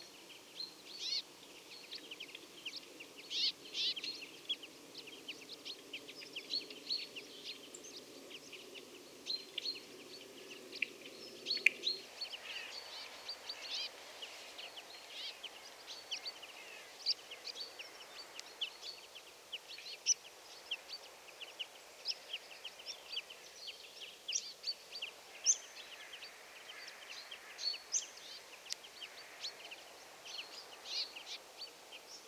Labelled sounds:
Brambling (Fringilla montifringilla)
- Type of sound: flight call